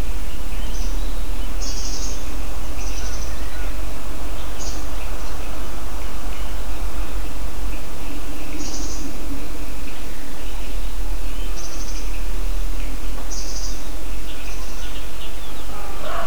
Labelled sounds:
Black-and-orange Flycatcher (Ficedula nigrorufa)
- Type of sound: call